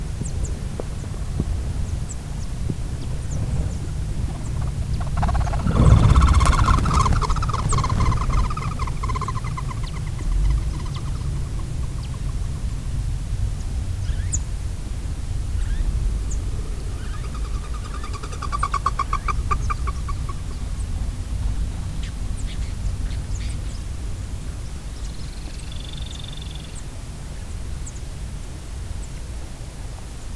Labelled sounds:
Golden-spotted Ground Dove (Metriopelia aymara)
- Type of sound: song
- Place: Caracollo, La Paz, BO, Bolivia
- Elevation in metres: 3900
- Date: 2005-12-11 08:00
- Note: track T663. Habitat: Xerophytic puna gully. Weather: Clear, sunny. Perch height: 2 to 10m. Distance to observer: 5 to 15m. Id-ed by: Sight. Sex of main vocalizer: ?. Number vocalizing: group of 5 then single bird